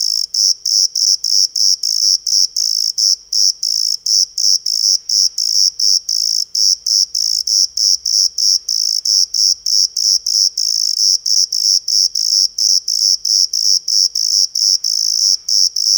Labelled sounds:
Eumodicogryllus bordigalensis
- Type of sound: calling song